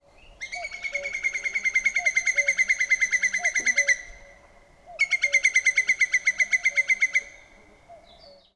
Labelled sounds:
Eurasian Whimbrel (Numenius phaeopus)
- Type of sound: alarm call
- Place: Vajträsket, Lycksele Municipality, Västerbottens län, Sweden
- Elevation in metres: 360
- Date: 2019-06-16 21:30